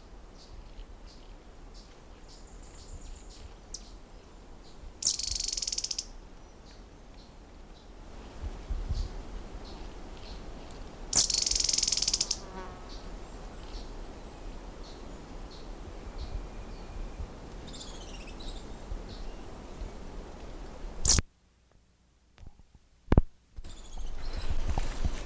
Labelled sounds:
Cinnamon Flycatcher (Pyrrhomyias cinnamomeus)